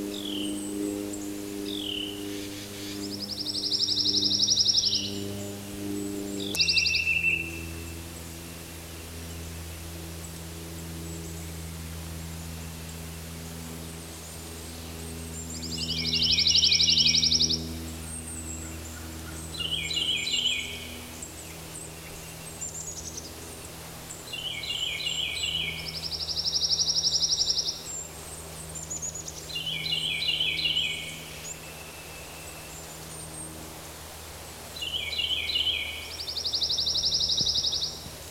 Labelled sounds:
Pine Warbler (Setophaga pinus)
- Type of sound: song